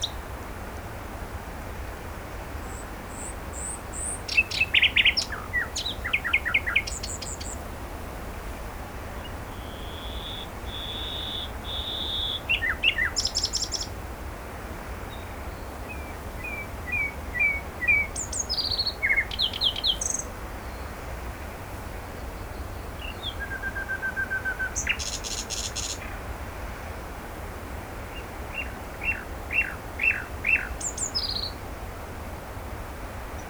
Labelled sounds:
Common Nightingale (Luscinia megarhynchos)
- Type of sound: song